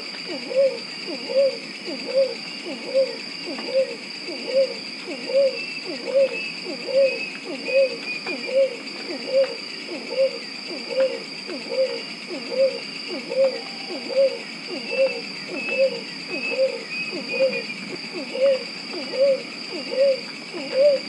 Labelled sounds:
Brown Hawk-Owl (Ninox scutulata)
- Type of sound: call